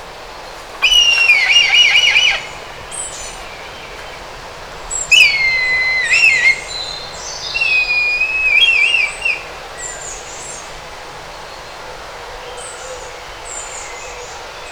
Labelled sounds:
Red Kite (Milvus milvus)
- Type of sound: call